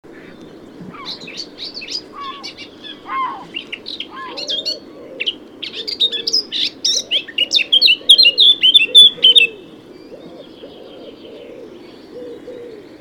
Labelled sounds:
Eurasian Blackcap (Sylvia atricapilla)
- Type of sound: song
- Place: Lange Paal, Vlieland, Netherlands
- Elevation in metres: 0
- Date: 2010-05-02 6:45